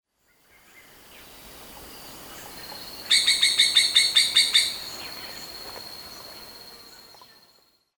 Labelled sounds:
Golden-olive Woodpecker (Colaptes rubiginosus)
- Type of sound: call
- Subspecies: rubripileus
- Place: Loja: Macará-Zapotillo road, Ecuador
- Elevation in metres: 600